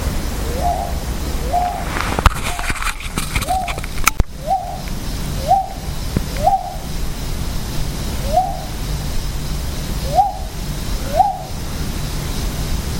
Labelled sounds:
Little Cuckoo-Dove (Macropygia ruficeps)
- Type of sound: call
- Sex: male
- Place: Bukit Fraser, Raub, Pahang, Malaysia
- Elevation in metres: 1300
- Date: 2012-11-02 13:25
- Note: Calls given by male while chasing a female